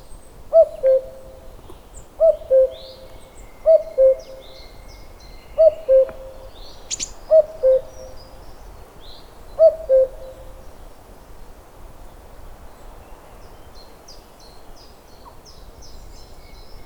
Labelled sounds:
Common Cuckoo (Cuculus canorus)
- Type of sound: song